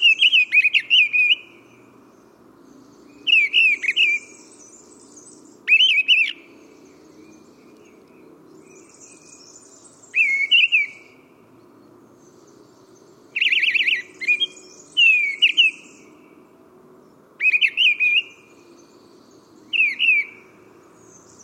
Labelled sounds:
Mistle Thrush (Turdus viscivorus)
- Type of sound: song